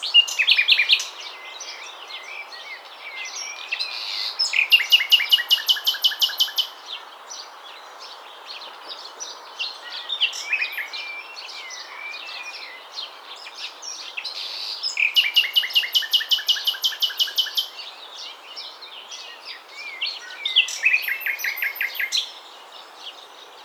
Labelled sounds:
Common Nightingale (Luscinia megarhynchos)
- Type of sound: song